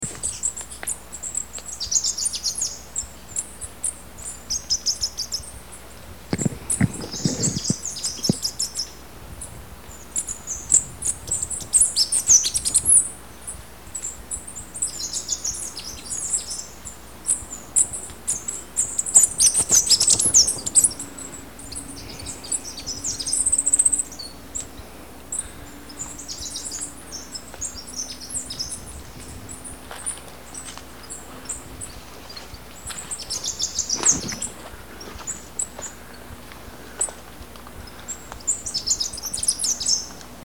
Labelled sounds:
Sooty-capped Bush Tanager (Chlorospingus pileatus)
- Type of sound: call
- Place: International Highway-Cerro de la Muerte, Costa Rica
- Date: 1993-11-23
- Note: Calls of a small group